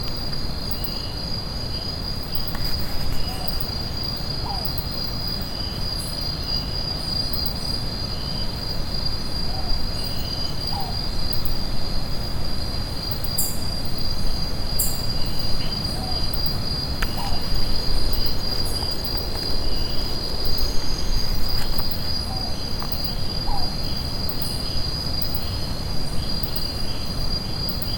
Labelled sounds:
Luzon Hawk-Owl (Ninox philippensis)
- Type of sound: call
- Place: Sibaliw Research Station Panay, Philippines
- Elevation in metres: 800
- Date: 2017-03-16 19:30